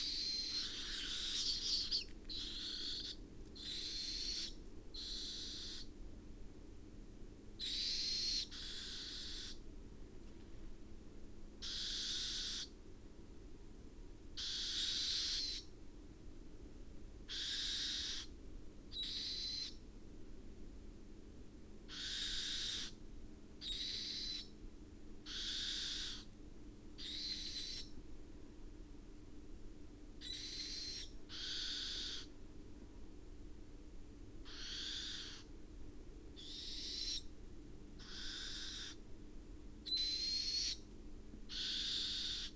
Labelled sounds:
Little Owl (Athene noctua)
- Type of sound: call